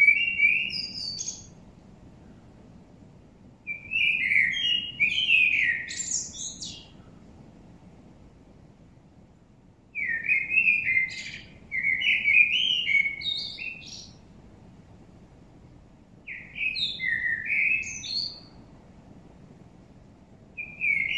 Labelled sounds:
Common Blackbird (Turdus merula)
- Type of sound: song